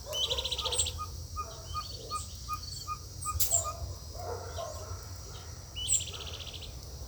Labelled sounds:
Bran-colored Flycatcher (Myiophobus fasciatus)
- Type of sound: song
- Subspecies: flammiceps
- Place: Córrego da Tiririca, Niterói, Rio de Janeiro, Brazil
- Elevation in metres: 0
- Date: 2019-11-26 08:25